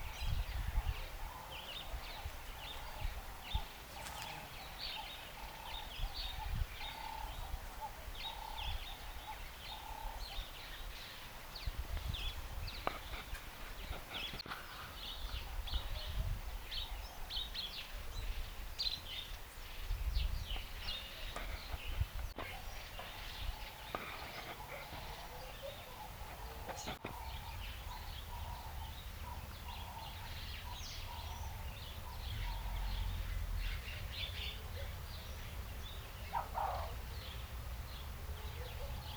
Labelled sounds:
Ring-necked Dove (Streptopelia capicola)
- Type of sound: song